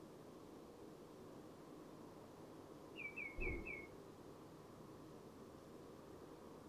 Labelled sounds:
Common Greenshank (Tringa nebularia)
- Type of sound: nocturnal flight call
- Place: Great Britain (near Ulverston), Cumbria, England, United Kingdom
- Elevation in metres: 20
- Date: 2023-04-29 23:33